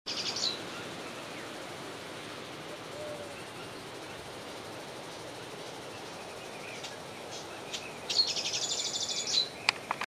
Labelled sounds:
Dead Sea Sparrow (Passer moabiticus)
- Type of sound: alarm call
- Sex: male
- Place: Dibis, Kirkuk, Iraq
- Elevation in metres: 240
- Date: 2016-06-18 09:30
- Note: There were nests in the region and bird appeared more agitated the closer I came to that area